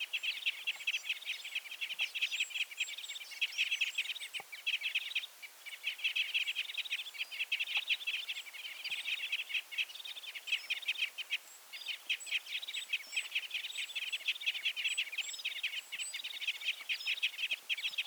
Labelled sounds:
Red Crossbill (Loxia curvirostra)